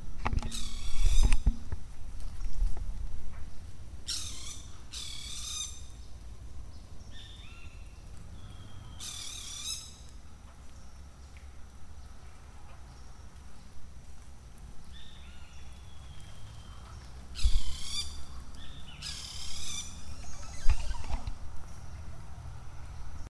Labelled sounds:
Boat-billed Flycatcher (Megarynchus pitangua)
- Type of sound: call